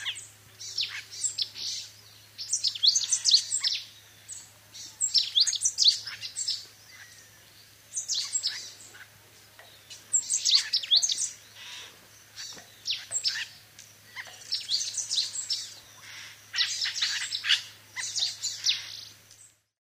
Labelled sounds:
White-vented Euphonia (Euphonia minuta)